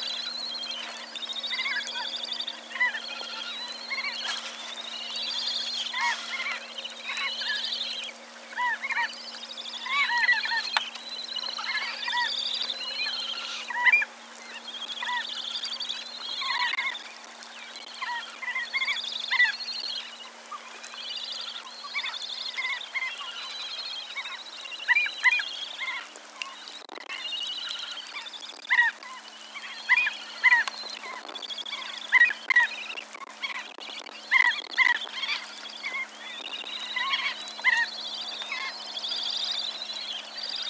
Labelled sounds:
Crab-plover (Dromas ardeola)
- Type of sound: call